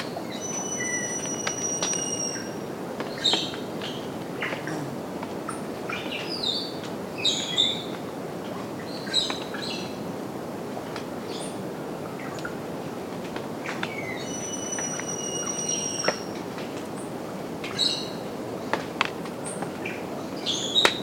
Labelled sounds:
Red-bellied Grackle (Hypopyrrhus pyrohypogaster)